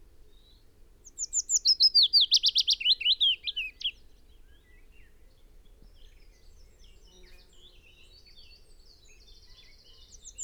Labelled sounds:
Willow Warbler (Phylloscopus trochilus)
- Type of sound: song